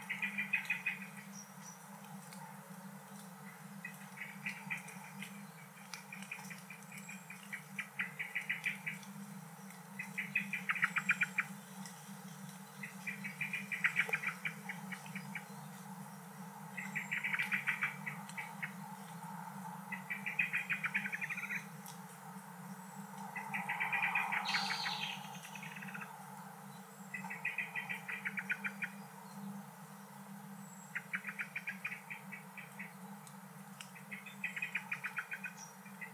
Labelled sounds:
Common Blackbird (Turdus merula)
- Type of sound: call